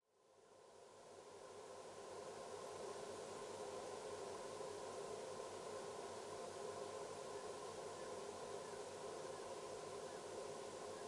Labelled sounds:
Common Scoter (Melanitta nigra)
- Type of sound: nocturnal flight call
- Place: Landsort, Nynäshamn Municipality, Stockholms län, Sweden
- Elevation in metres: 10
- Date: 2021-04-21 00:30